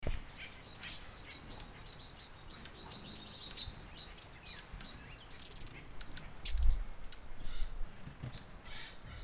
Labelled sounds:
Blue-throated Mountaingem (Lampornis clemenciae)
- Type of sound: call
- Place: Cave Creek Ranch, Portal, Arizona, United States
- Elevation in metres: 1500
- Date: 2017-08-24 07:00